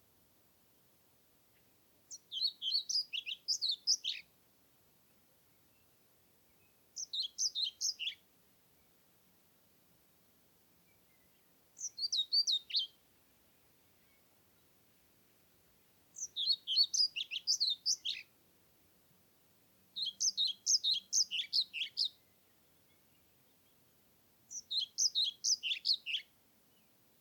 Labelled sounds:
European Pied Flycatcher (Ficedula hypoleuca)
- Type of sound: song